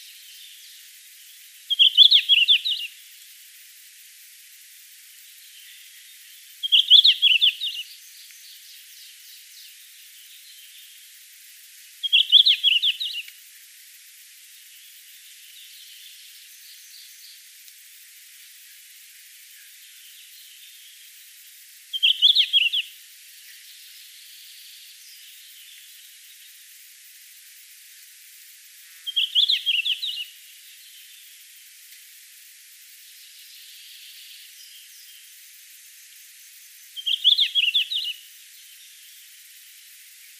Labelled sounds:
Red-flanked Bluetail (Tarsiger cyanurus)
- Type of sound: song
- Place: Ruka, Kuusamo, Finland
- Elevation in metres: 360
- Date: 2016-05-29 10:30